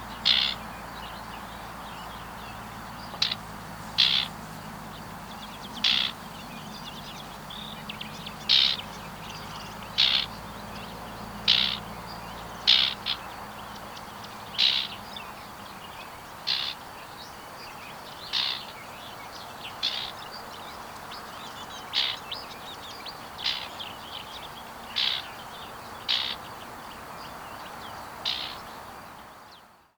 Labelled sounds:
Marsh Warbler (Acrocephalus palustris)
- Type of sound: call